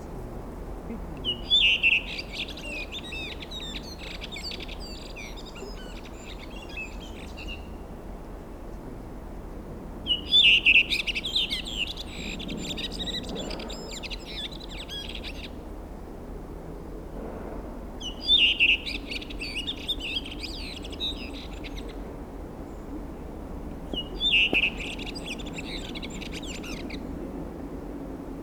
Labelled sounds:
Redwing (Turdus iliacus)
- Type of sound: song